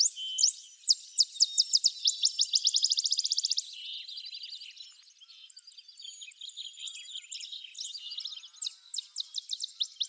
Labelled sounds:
Botteri's Sparrow (Peucaea botterii)
- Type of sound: dawn song